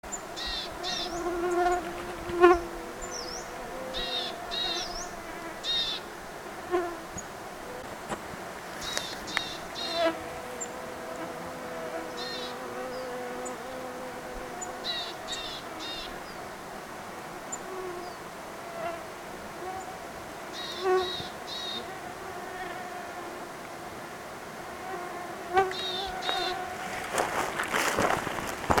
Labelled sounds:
Grey-headed Chickadee (Poecile cinctus)
- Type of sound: call
- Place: Momskiy Natsional'nyy Ulus, Sakha Republic, Russian Federation
- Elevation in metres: 340
- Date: 2018-07-10 08:30